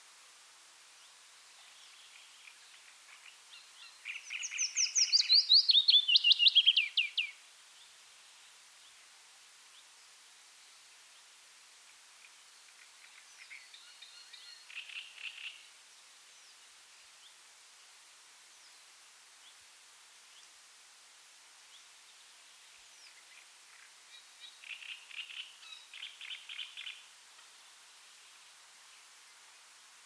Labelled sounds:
Willow Warbler (Phylloscopus trochilus)
- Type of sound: song